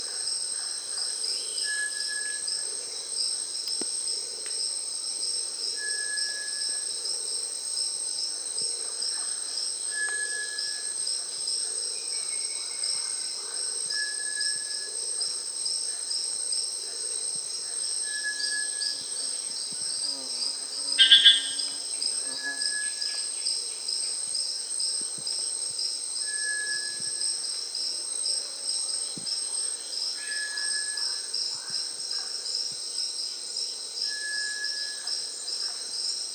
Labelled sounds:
Cinereous Tinamou (Crypturellus cinereus)
- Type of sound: song
- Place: Iturralde, Departamento de La Paz, Bolivia
- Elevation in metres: 360
- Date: 2017-11-11 17:30
- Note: Amplified, high-pass 250-300 Hz